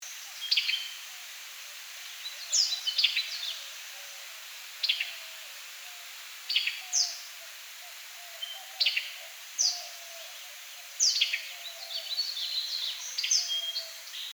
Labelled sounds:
Summer Tanager (Piranga rubra)
- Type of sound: call
- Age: adult
- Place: Crane Roost, Cibola National Wildlife Refuge, La Paz County, Arizona, United States
- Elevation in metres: 70
- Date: 2020-05-11 06:30
- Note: About 20m away in cottonwood grove